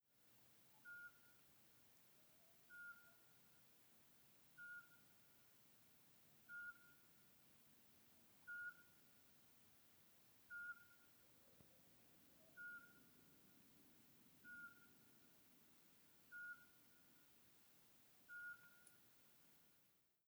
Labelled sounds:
Eurasian Pygmy Owl (Glaucidium passerinum)
- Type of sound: song
- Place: Vindeln, Vindeln Municipality, Västerbottens län, Sweden
- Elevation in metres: 170
- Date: 2018-03-12 17:30